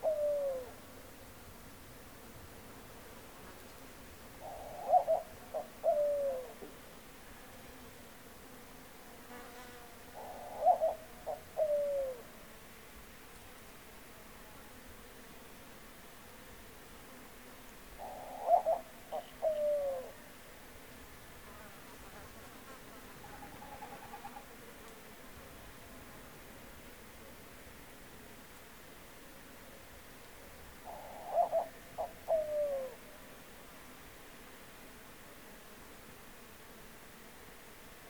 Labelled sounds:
White-winged Dove (Zenaida asiatica)